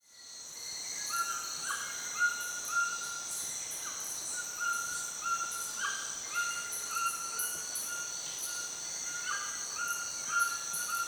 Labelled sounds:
White-throated Toucan (Ramphastos tucanus)
- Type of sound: call
- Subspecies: cuvieri
- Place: Arutam community, Ecuador
- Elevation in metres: 950
- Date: 2013-11-03 16:30